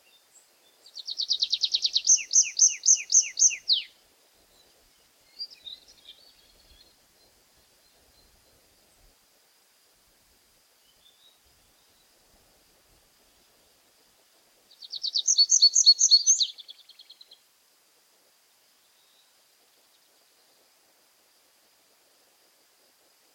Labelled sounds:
Semicollared Flycatcher (Ficedula semitorquata)
- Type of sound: song